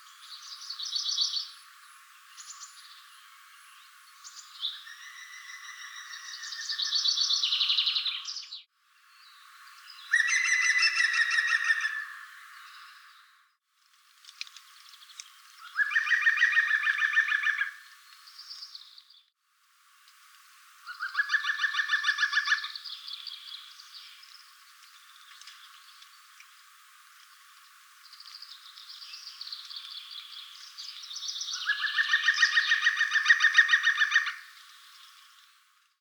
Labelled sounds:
European Green Woodpecker (Picus viridis)
- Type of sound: song